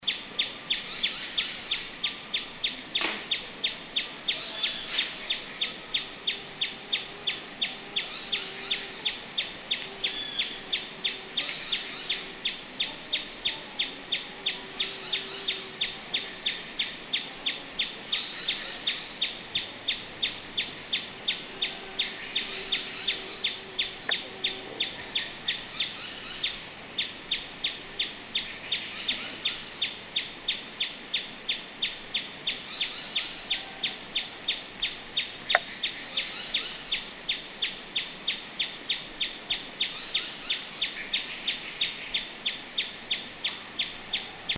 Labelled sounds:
Sombre Hummingbird (Eupetomena cirrochloris)
- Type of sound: canto
- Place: RPPN Pedra D'Anta, Lagoa dos Gatos-PE, Pernambuco, Brazil
- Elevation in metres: 595
- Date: 2017-06-09 10:55
- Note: perch-height:20m; habitat:Mata Atlântica - altitude; recorder:Sony PCM-M10; microphone:Sennheiser ME-066; volume setting:6.; weather:Nublado